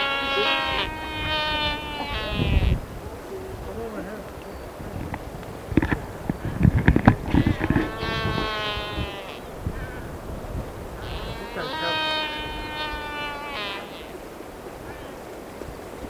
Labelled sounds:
Black-browed Albatross (Thalassarche melanophris)
- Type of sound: call